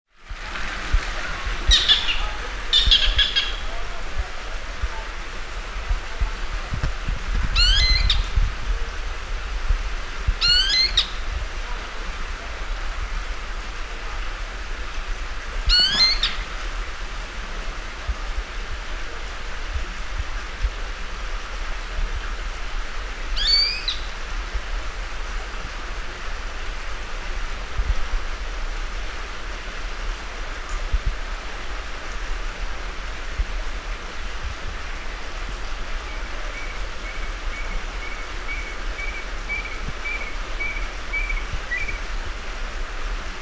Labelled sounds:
Eared Quetzal (Euptilotis neoxenus)
- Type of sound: call, flight call, song
- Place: Rucker Canyon Trail, Chiricahua Mtns, Cochise County, Arizona, United States
- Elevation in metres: 1900
- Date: 2020-08-29 13:17